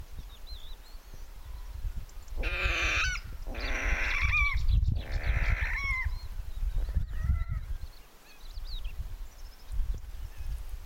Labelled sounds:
Water Rail (Rallus aquaticus)
- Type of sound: call
- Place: Fuente de Piedra (Laguna), Spain
- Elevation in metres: 420
- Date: 2021-02-16 09:30